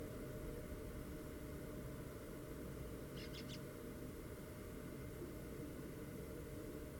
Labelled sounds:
Ring Ouzel (Turdus torquatus)
- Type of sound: nocturnal flight call
- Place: Barcelona, Barcelona, Catalunya, Spain
- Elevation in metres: 80
- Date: 2022-10-12 01:30